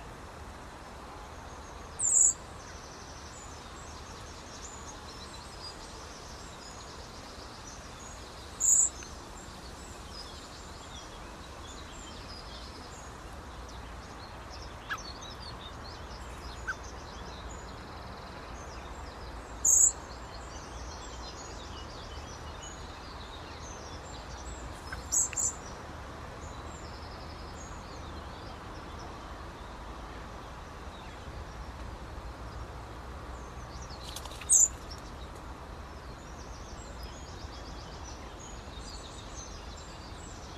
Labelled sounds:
Common Blackbird (Turdus merula)
- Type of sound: call